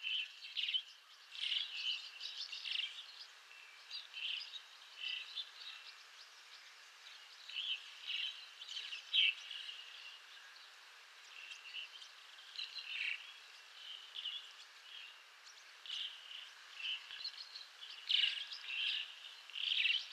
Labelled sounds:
Southern Martin (Progne elegans)
- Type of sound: call